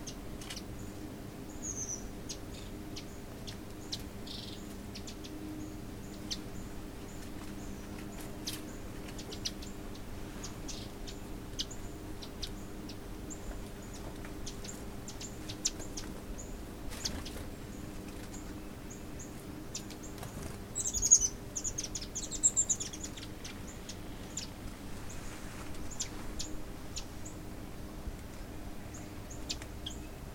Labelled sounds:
Rufous-winged Fulvetta (Schoeniparus castaneceps)
- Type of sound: call
- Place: Ang Ka Summit Trail, Doi Inthanon National Park, Thailand
- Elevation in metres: 2600
- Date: 2008-10-11 16:45